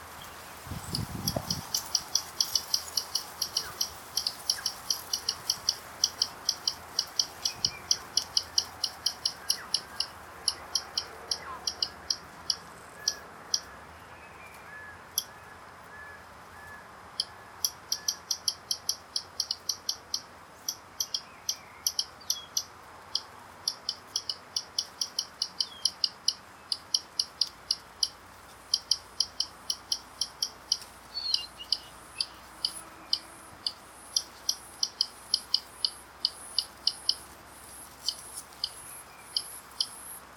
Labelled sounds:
Common Tody-Flycatcher (Todirostrum cinereum)
- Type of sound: call
- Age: adult
- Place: Parque Estadual Altamiro de Moura Pacheco, Goianápolis, Goiás, Brazil
- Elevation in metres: 800
- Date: 2022-08-13 10:42